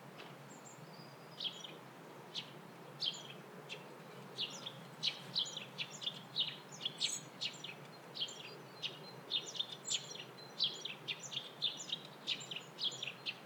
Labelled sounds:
Eurasian Tree Sparrow (Passer montanus)
- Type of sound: call